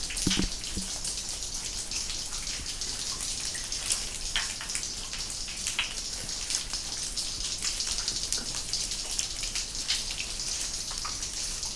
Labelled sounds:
White-rumped Swiftlet (Aerodramus spodiopygius)
- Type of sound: echolocation clicks
- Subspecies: spodiopygius
- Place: A'opo Lava Tube, Gaga'ifomauga, Western Samoa
- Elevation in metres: 220
- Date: 2017-02-17 10:00
- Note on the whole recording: Lava tube featured active nesting